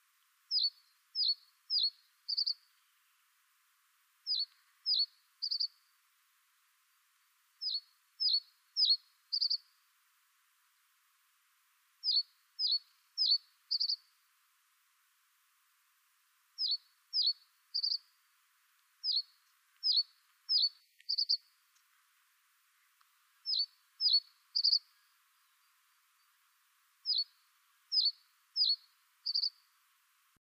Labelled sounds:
Common Reed Bunting (Emberiza schoeniclus)
- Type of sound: song